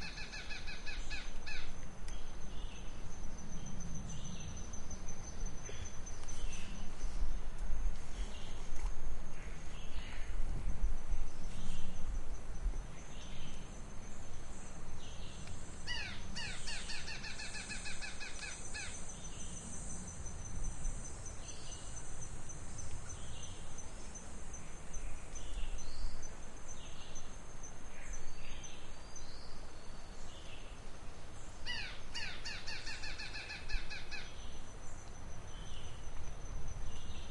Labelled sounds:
Grey-hooded Flycatcher (Mionectes rufiventris)
- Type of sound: song